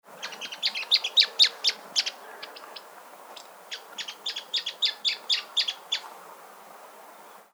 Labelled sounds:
White-throated Tyrannulet (Mecocerculus leucophrys)
- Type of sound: call
- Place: Parque Natural Los Nevados, Colombia
- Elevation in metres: 3400
- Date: 2017-02-11 07:33